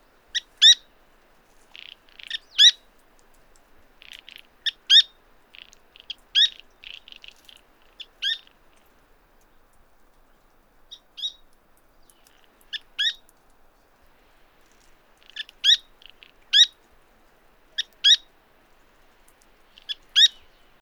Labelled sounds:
Apurimac Spinetail (Synallaxis courseni)